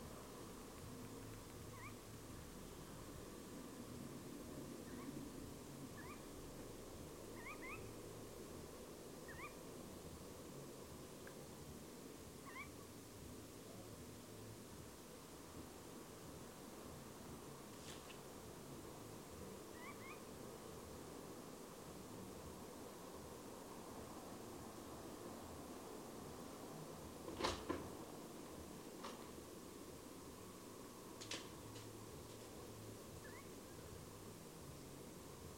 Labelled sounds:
Red Knot (Calidris canutus)
- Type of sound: flight call, nocturnal flight call
- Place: North Norfolk District (near Blakeney), Norfolk, England, United Kingdom
- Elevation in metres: 0
- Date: 2018-10-05 22:51